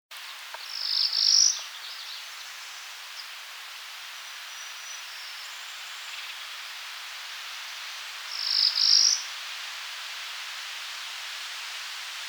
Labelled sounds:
Cerulean Warbler (Setophaga cerulea)
- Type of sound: song
- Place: Kettle Moraine State Park, North Unit, Wisconsin, United States
- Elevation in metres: 320
- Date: 2016-06-05 14:45
- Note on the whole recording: Two-part, lazy song. Same individual as XC320316 and XC320319